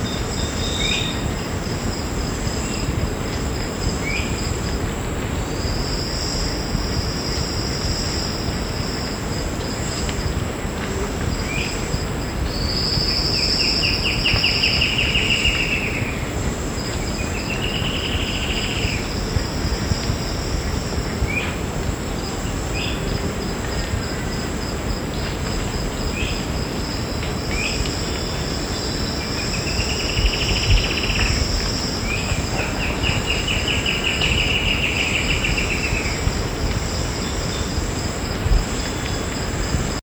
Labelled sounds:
Moustached Antwren (Myrmotherula ignota)
- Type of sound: song